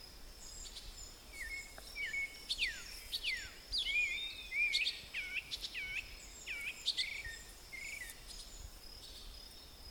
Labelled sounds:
Clay-colored Thrush (Turdus grayi)
- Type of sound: song
- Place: Costa Rica TCU Research Station, Costa Rica
- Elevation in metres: 700
- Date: 2011-03-15 06:30